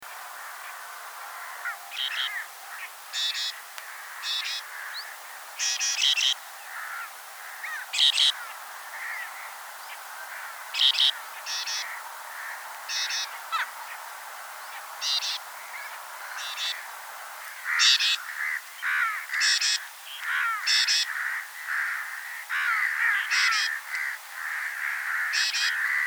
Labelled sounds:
Great Grey Shrike (Lanius excubitor)
- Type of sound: call
- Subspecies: lahtora
- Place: Joharbeeri carcus dumping site, Bikaner, Rajasthan, India
- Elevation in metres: 220
- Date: 2016-01-16 09:15